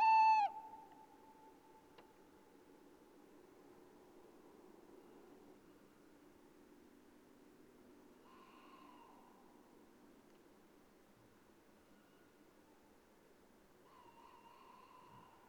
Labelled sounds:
Tawny Owl (Strix aluco)
- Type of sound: song